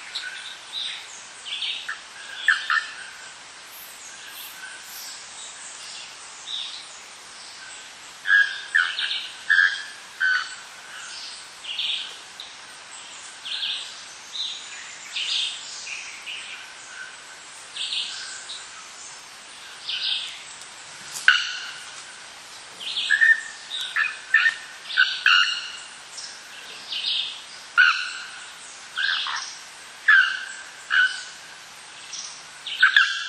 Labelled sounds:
Bare-throated Bellbird (Procnias nudicollis)
- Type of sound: begging call, song
- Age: juvenile
- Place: Ubatuba, SP. Folha Seca., Brazil
- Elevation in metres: 20
- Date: 2017-10-25 11:36
- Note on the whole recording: Indivíduo juvenil aprendendo a Vocalizar , ainda em plumagem de primeiro ano de vida , semelhante à das fêmeas . Haviam muitas outras Arapongas vocalizando na mesma região, mas todas eram juvenis também . Curiosamente os indivíduos adultos estavam mais concentrados nas encostas ,enquanto os juvenis , nas matas de baixada . A ave vocalizava na sub-copa de árvores de médio porte , com no máximo 12 metros . Vez ou outra , o indivíduo era importunado por um Myiozetetes similis , que o expulsava de seu poleiro . Dia nublado, com pouca luz direta do sol